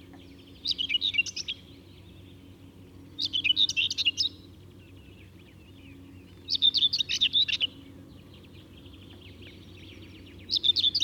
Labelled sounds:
Common Whitethroat (Curruca communis)
- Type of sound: song